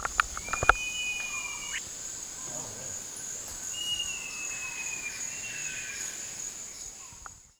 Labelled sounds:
Cinereous Mourner (Laniocera hypopyrra)
- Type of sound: call
- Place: Fredberg proper approach trail, Sipaliwini, Suriname
- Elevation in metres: 130
- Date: 2023-03-01 11:00